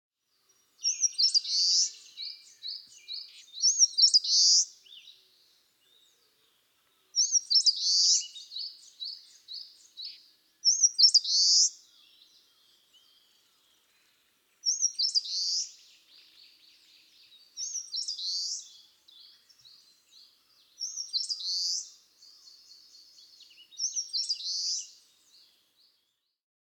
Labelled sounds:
Eastern Crowned Warbler (Phylloscopus coronatus)
- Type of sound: song
- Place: Karuizawa forest, Nagano Prefecture, Japan
- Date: 2015-05-18 6:00